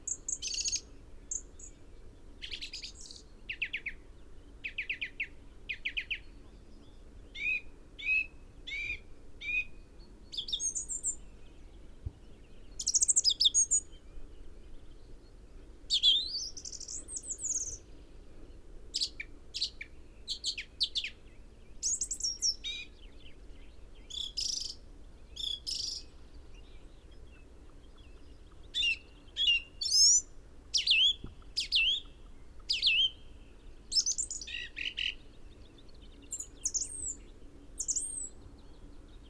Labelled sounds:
Song Thrush (Turdus philomelos)
- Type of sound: song
- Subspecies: clarkei
- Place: Ryedale District, (near Helperthorpe), North Yorkshire, England, United Kingdom
- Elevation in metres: 90
- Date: 2021-02-26 07:35